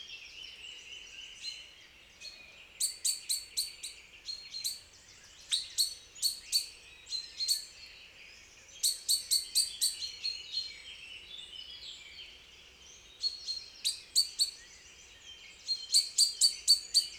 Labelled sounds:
Common Blackbird (Turdus merula)